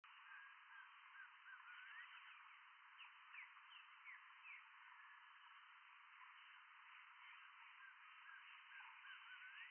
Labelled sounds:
Watkins's Antpitta (Grallaria watkinsi)
- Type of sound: song
- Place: Loja, Ecuador
- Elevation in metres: 480
- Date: 2013-10-22 08:00